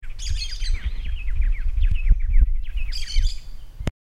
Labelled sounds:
White-rumped Tanager (Cypsnagra hirundinacea)
- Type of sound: call
- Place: Iporá, State of Goiás, Brazil
- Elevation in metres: 600
- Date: 2015-10-16 06:45
- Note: In altered cerrado next to floresca seca at IF's school farm, in the company of Iago Bueno Magalhães